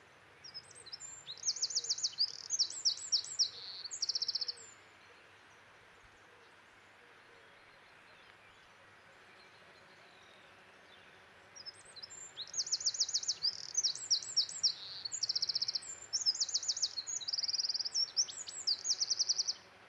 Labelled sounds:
Eurasian Wren (Troglodytes troglodytes)
- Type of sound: song